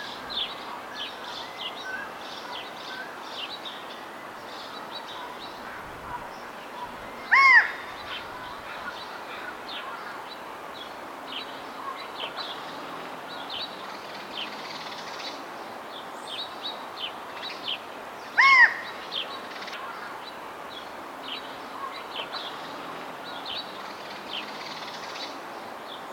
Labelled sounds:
California Quail (Callipepla californica)
- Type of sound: call